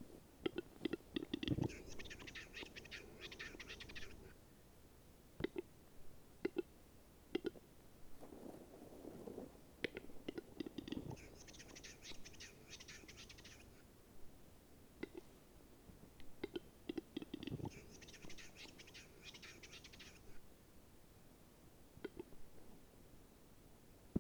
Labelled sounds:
Western Capercaillie (Tetrao urogallus)
- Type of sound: song